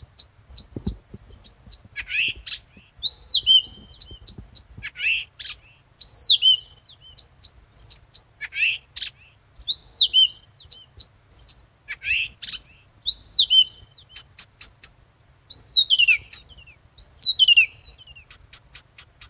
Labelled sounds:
Blyth's Reed Warbler (Acrocephalus dumetorum)